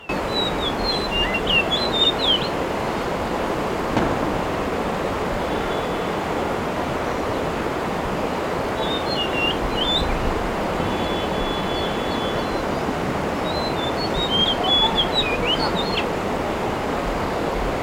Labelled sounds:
Blue Whistling Thrush (Myophonus caeruleus)
- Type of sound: call, song
- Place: Kheri Mansingh, Dehradun, Uttarakhand, India
- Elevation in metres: 800
- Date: 2019-04-15 07:30